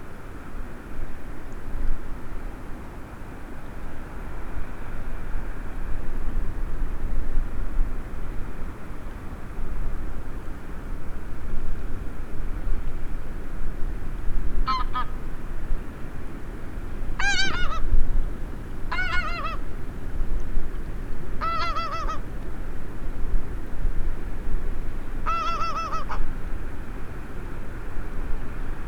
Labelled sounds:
Greylag Goose (Anser anser)